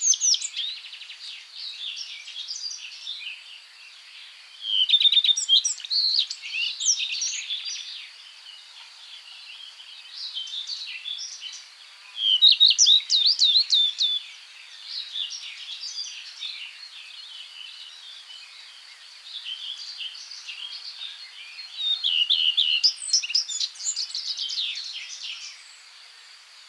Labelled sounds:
Common Redstart (Phoenicurus phoenicurus)
- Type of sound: song